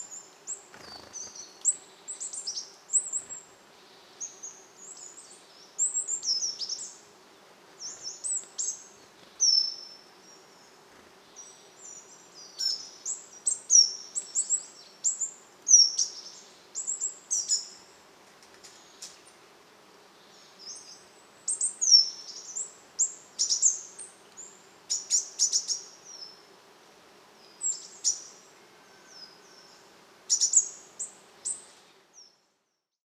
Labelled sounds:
Coal Tit (Periparus ater)
- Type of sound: call